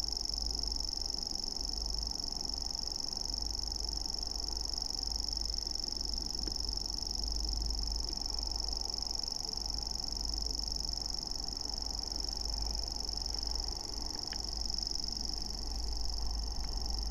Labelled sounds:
Common Grasshopper Warbler (Locustella naevia)
- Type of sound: song